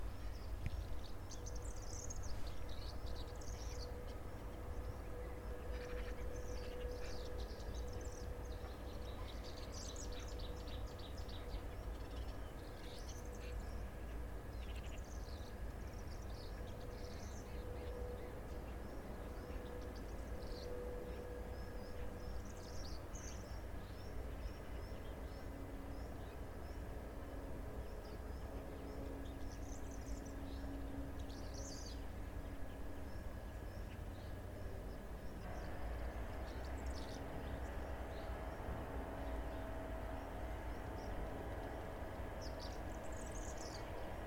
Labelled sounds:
Corn Bunting (Emberiza calandra)
- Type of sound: song
- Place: Alt Camp (near El Pla de Santa Maria), Tarragona, Catalunya, Spain
- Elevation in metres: 320
- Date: 2020-09-01 08:30